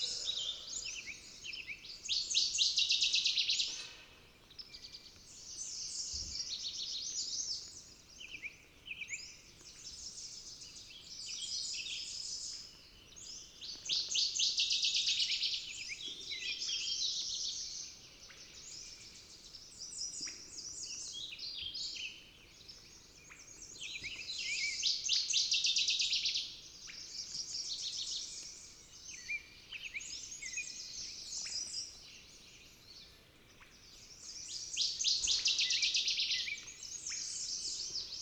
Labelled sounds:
Northern Waterthrush (Parkesia noveboracensis)
- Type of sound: song